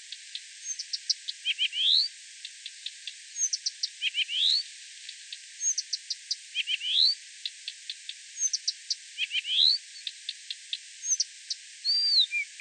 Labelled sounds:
Blyth's Reed Warbler (Acrocephalus dumetorum)